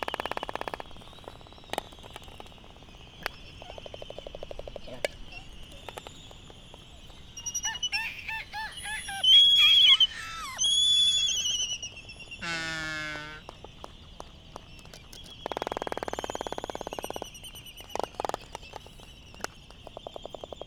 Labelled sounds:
Laysan Albatross (Phoebastria immutabilis)